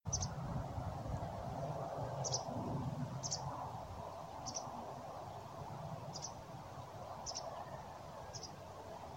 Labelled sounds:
White Wagtail (Motacilla alba)
- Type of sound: flight call
- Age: adult
- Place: Kupina, Velika Kopanica, Općina Oprisavci, Brod-Posavina County, Croatia
- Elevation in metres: 80
- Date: 2021-10-09 09:00